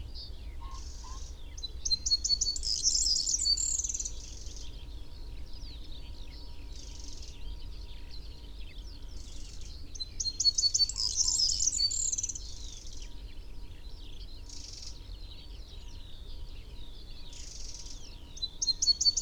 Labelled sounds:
Corn Bunting (Emberiza calandra)
- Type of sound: song